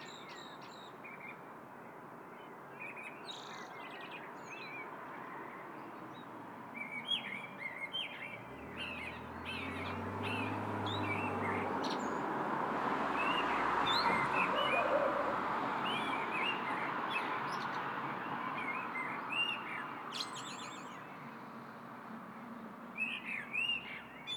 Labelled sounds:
Common Blackbird (Turdus merula)
- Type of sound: song